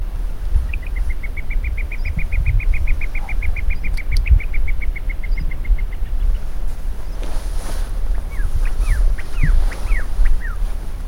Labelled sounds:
Jameson's Snipe (Gallinago jamesoni)
- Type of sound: call
- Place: Páramo near to Refugio Cerro de Arcos. Manu, Saraguro, Loja, Ecuador
- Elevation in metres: 3600
- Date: 2020-01-26 05:42
- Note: Calls. At least six birds in display flight and calling over páramo near to the refugio at early dawn. Observed till 06:00 when silhouettes of flying birds could be seen